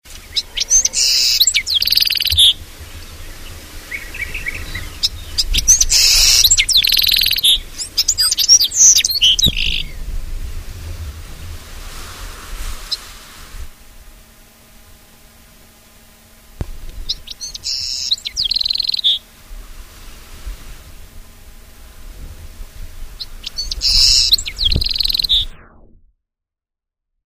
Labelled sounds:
Bewick's Wren (Thryomanes bewickii)
- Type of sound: song
- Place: Rancho Loreto, San Fernando, Tamaulipas, Mexico
- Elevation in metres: 30
- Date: 2008-10-04 17:00